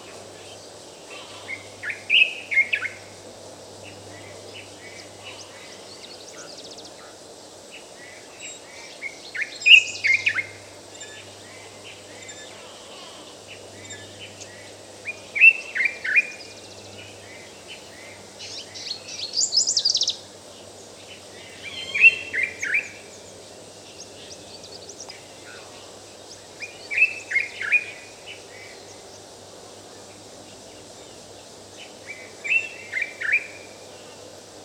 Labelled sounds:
Golden-tailed Woodpecker (Campethera abingoni)
- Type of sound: call